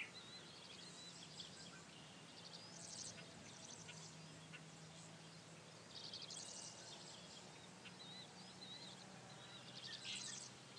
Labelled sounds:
Bobolink (Dolichonyx oryzivorus)
- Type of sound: song